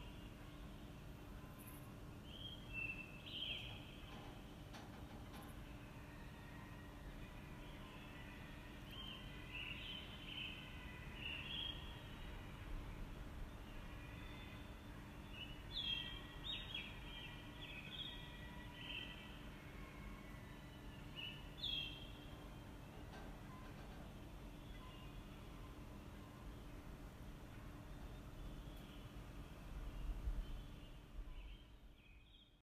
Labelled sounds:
Austral Thrush (Turdus falcklandii)